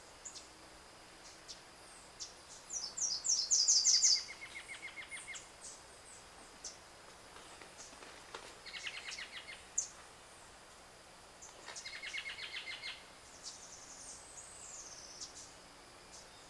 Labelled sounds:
Slate-throated Whitestart (Myioborus miniatus)
- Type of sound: song